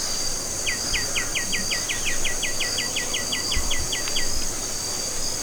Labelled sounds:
White-winged Becard (Pachyramphus polychopterus)
- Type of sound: song
- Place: Bosque de Guaduas - Finca Cuernavaca / Morelia, Caquetá, Colombia
- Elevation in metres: 240
- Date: 2023-08-27 07:30